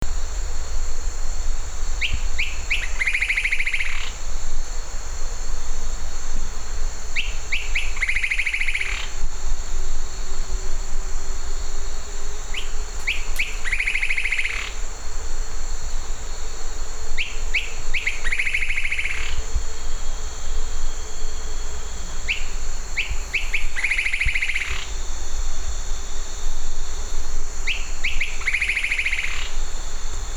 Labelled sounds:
Brown-rumped Foliage-gleaner (Automolus melanopezus)
- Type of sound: song
- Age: adult
- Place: San Jose de Payamino (near Loreto Canton), Loreto, Orellana, Ecuador
- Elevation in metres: 480
- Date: 2021-05-30 14:45